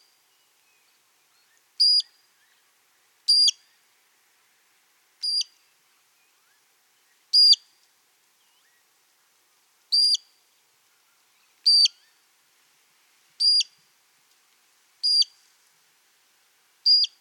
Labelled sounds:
Great Grey Shrike (Lanius excubitor)
- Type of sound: song